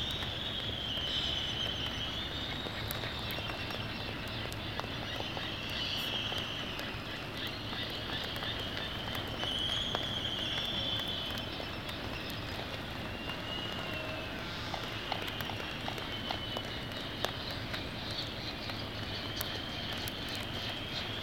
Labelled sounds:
Laysan Albatross (Phoebastria immutabilis)